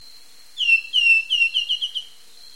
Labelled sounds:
Recurve-billed Bushbird (Clytoctantes alixii)
- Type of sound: song
- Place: Agua de la Virgen, Ocaña, Dpto Norte de Santander, Colombia
- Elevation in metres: 1650
- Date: 2005-07-30